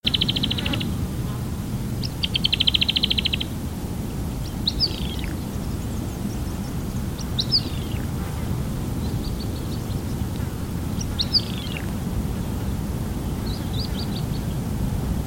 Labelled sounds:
Karoo Lark (Calendulauda albescens)
- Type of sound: call
- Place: West Coast DC, West Coast DC, Western Cape, South Africa
- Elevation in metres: 10
- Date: 2015-10-17 10:00